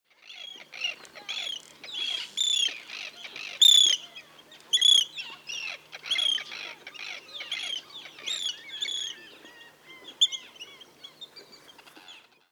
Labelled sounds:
Arctic Tern (Sterna paradisaea)
- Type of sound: alarm call, call, flight call
- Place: Holm, Øksnes, Nordland, Norway
- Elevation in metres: 0
- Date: 2021-06-12 19:50